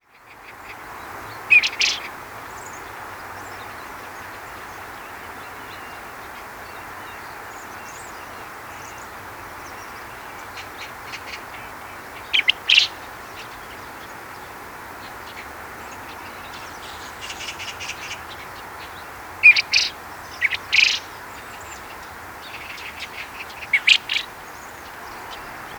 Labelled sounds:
Japanese Quail (Coturnix japonica)
- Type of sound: song
- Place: 大宁水库及其东部永定河废弃河道, Beijing, China
- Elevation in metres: 50
- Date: 2023-04-01 08:22
- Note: several birds singing in bushes by the lake, probably passers by